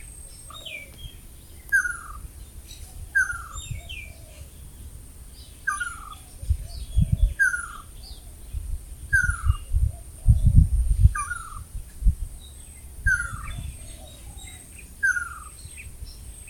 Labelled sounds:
Ruddy Kingfisher (Halcyon coromanda)
- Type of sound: song
- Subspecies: coromanda
- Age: adult
- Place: Sekinchan, Selangor, Malaysia
- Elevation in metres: 10
- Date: 2022-10-09 12:00